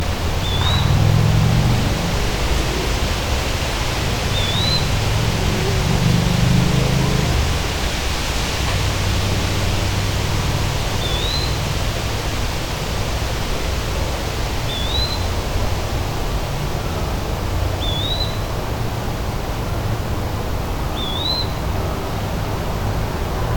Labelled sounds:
Eastern Wood Pewee (Contopus virens)
- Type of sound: call
- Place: Illinois (near Naperville), Will County, Illinois, United States
- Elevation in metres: 190
- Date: 2017-06-06 16:22